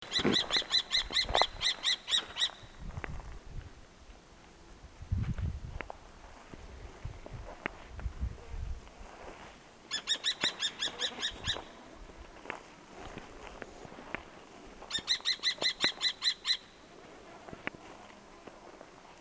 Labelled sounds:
Common Kestrel (Falco tinnunculus)
- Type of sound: alarm call
- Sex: female
- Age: adult
- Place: Khonuu, Momskiy Natsional'nyy Ulus, Respublika Sakha (Yakutiya), Russian Federation
- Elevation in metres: 190
- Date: 2021-07-24 09:00